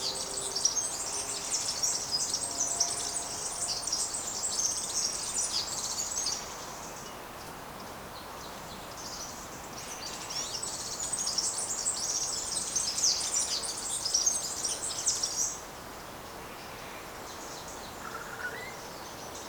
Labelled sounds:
European Serin (Serinus serinus)